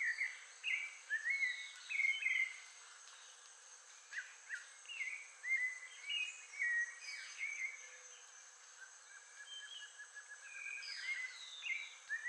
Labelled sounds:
Hauxwell's Thrush (Turdus hauxwelli)